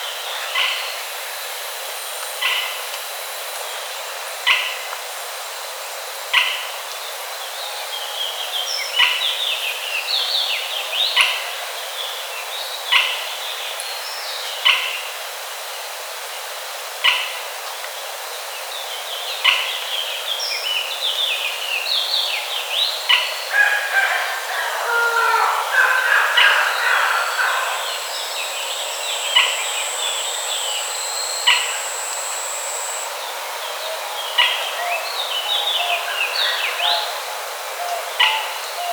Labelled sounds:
African Goshawk (Accipiter tachiro)
- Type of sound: call
- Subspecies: pembaensis
- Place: Pemba North, Ngezi Forest edge, Tanzania
- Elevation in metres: 35
- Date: 2021-01-17 05:57